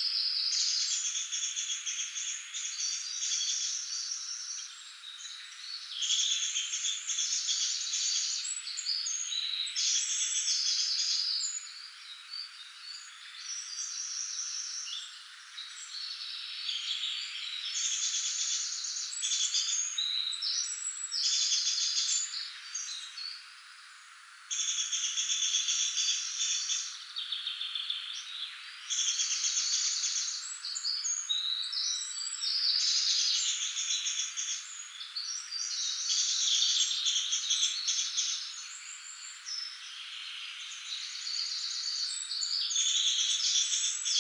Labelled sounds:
Song Thrush (Turdus philomelos)